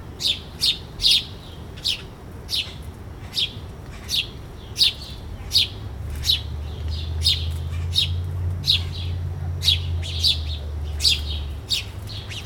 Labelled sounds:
House Sparrow (Passer domesticus)
- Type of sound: call